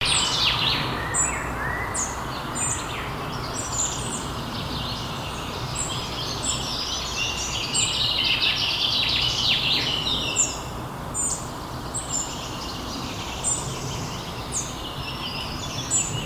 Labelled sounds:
Spotted Flycatcher (Muscicapa striata)
- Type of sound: song
- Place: Ciney, Namur, Wallonie, Belgium
- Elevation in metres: 300
- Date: 2018-05-26 16:30